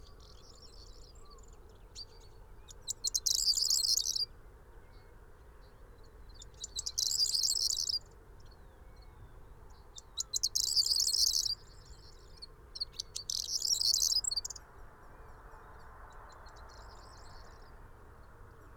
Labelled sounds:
Corn Bunting (Emberiza calandra)
- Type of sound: song
- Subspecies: calandra
- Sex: male
- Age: adult
- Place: Ryedale District, (near Helperthorpe), North Yorkshire, England, United Kingdom
- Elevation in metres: 90
- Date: 2020-03-26 06:42
- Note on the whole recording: Corn bunting song ... parabolic with dpa 4060s on tripod to MixPre3 ... not filtered ... background noise